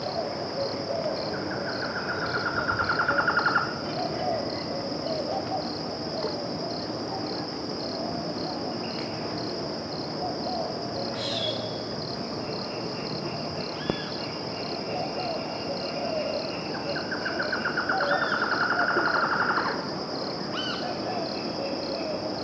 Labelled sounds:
Black-headed Trogon (Trogon melanocephalus)
- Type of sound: song
- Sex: male
- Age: adult
- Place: Chomes, Provincia de Puntarenas, Costa Rica
- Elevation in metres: 0
- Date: 2024-02-16 08:00